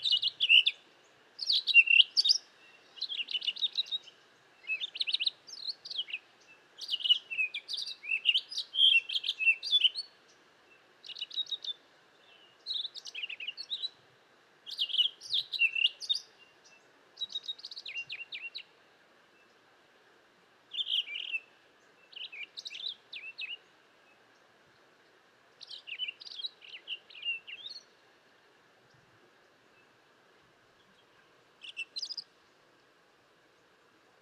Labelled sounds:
Townsend's Solitaire (Myadestes townsendi)